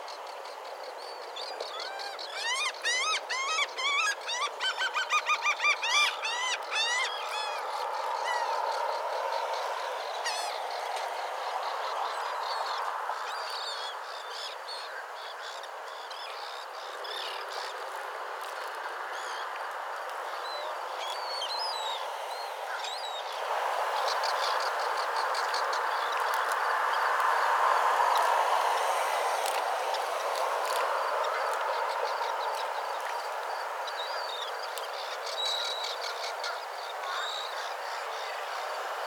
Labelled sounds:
Laughing Gull (Leucophaeus atricilla)
- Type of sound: call